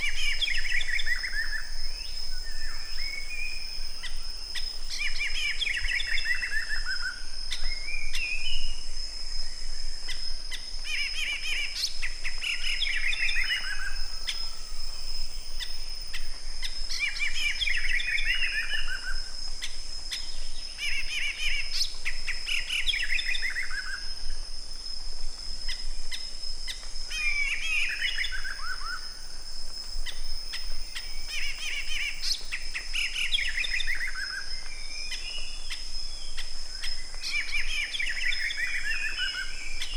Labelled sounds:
Northern Golden Bulbul (Hypsipetes longirostris)
- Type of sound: song